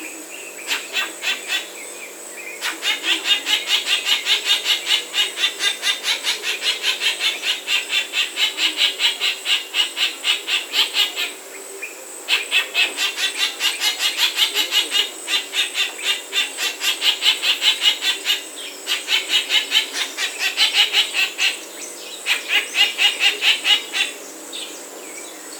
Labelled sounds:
Yellow-throated Leaflove (Atimastillas flavicollis)
- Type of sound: call
- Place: Nagero, Haut-Uele, Province orientale, Congo (Democratic Republic)
- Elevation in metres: 750
- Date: 2017-05-28 12:53